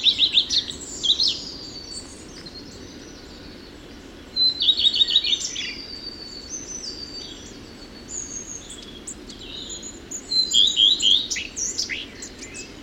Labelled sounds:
Common Redstart (Phoenicurus phoenicurus)
- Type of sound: song